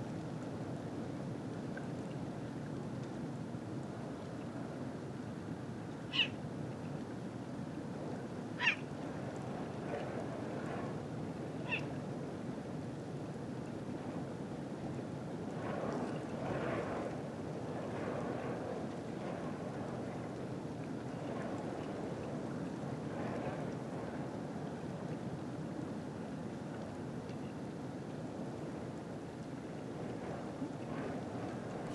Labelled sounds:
Short-eared Owl (Asio flammeus)
- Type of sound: nocturnal flight call